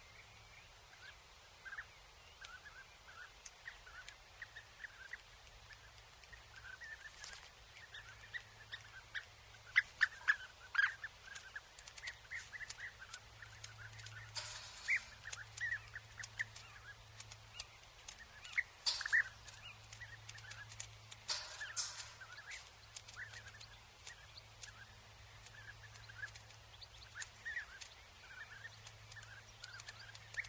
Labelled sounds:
European Bee-eater (Merops apiaster)